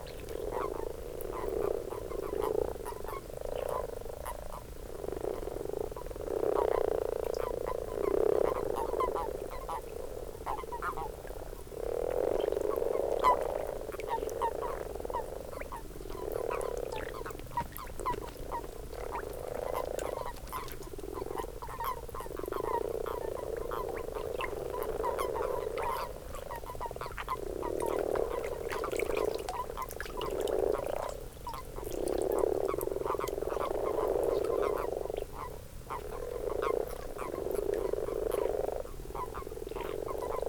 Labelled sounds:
Common Frog (Rana temporaria)
- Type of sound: advertisement call